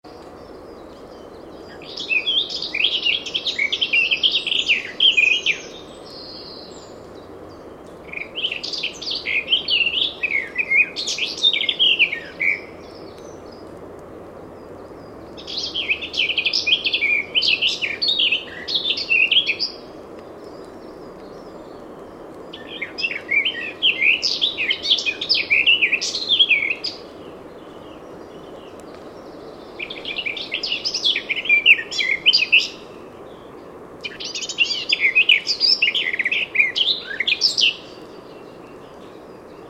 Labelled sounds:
Garden Warbler (Sylvia borin)
- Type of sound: song
- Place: Valfurva, Provincia di Sondrio, Lombardia, Italy
- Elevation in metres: 1900
- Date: 2016-06-17 10:00
- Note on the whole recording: Two rival males